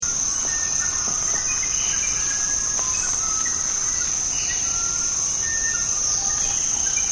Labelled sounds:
Musician Wren (Cyphorhinus arada)
- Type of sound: song
- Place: Sachavacayoc Lodge, Tambopata, Peru
- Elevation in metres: 270
- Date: 2003-10-11 7:00